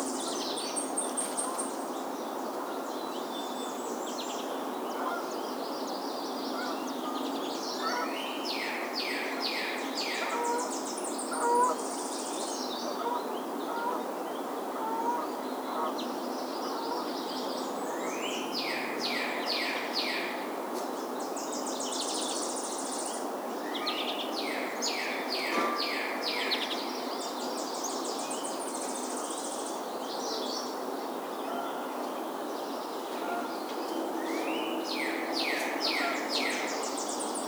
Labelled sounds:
Blackpoll Warbler (Setophaga striata)
- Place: Fort Snelling Unorganized Territory (near Minneapolis), Hennepin County, Minnesota, United States
- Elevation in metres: 260
- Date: 2023-05-20 09:30